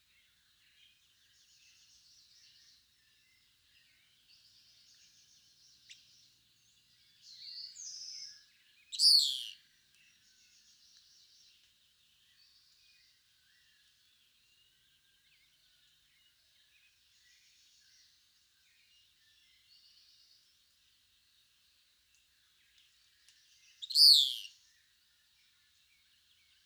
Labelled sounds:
Thick-billed Kingbird (Tyrannus crassirostris)
- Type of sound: call